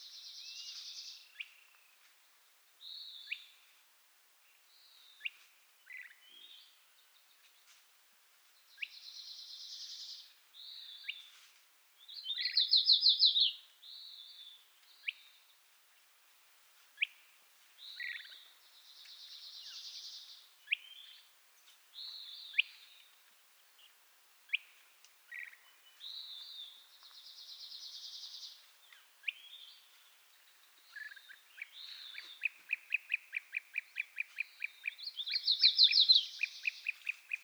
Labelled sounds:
Painted Whitestart (Myioborus pictus)
- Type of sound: song